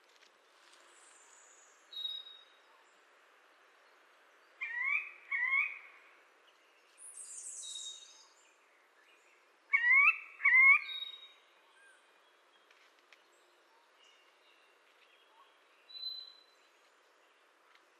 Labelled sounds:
Ruddy Foliage-gleaner (Clibanornis rubiginosus)
- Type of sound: call